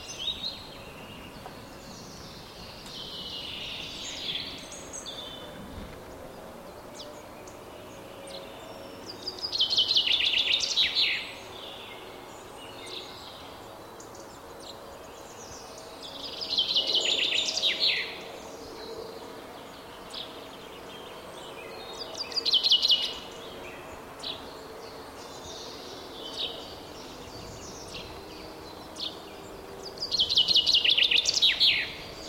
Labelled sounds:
Common Chaffinch (Fringilla coelebs)
- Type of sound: song